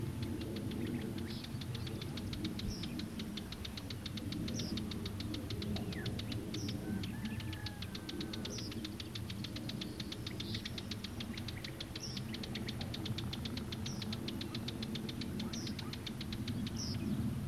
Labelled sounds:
Subalpine Warbler (Sylvia cantillans)
- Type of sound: alarm call
- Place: Castelo Rodrigo, Figueira de Castelo Rodrigo, Guarda, Portugal
- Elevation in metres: 750
- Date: 2015-06-07 08:00